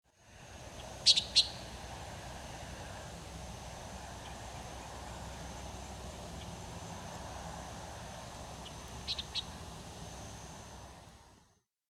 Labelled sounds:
Antillean Nighthawk (Chordeiles gundlachii)
- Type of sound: song
- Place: Sugarloaf Key, Monroe County, Florida, United States
- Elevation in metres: 0
- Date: 2014-04-26 19:05
- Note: Bird was observed in display flight over the campground where I was staying. Stripped audio from a point-and-shoot camera video. Background rumble was filtered out